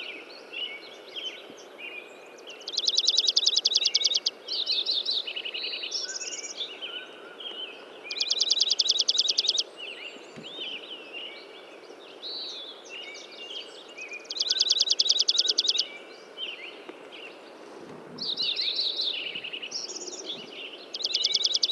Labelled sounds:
Dark-eyed Junco (Junco hyemalis)
- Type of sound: song